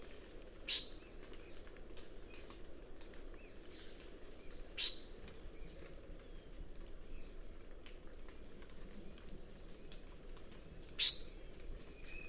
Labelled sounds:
Black-cheeked Gnateater (Conopophaga melanops)
- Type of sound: call
- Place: Green Trail, Reserva Ecológica de Guapiaçu, RJ, Brazil
- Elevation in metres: 170
- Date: 2018-07-01 07:30